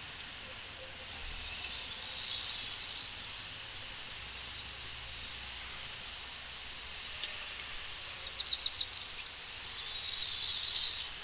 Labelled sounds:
Black Redstart (Phoenicurus ochruros)
- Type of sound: song